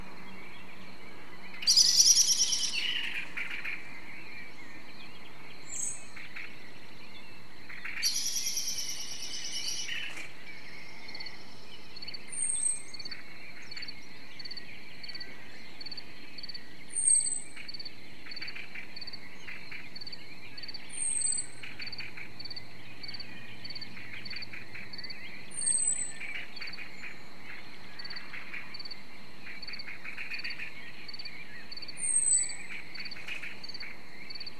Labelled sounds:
Common Blackbird (Turdus merula)
- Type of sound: alarm call
- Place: Beaumont-lès-Valence, Drôme, Auvergne-Rhône-Alpes, France
- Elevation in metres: 150
- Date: 2020-05-06 05:29